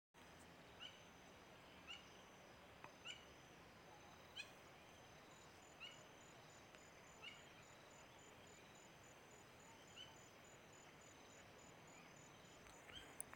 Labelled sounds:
Hamerkop (Scopus umbretta)
- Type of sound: call
- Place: Mandegee farm, oloitoktok, Kenya
- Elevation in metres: 1500
- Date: 2020-08-07 18:40
- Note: bird in a marshy area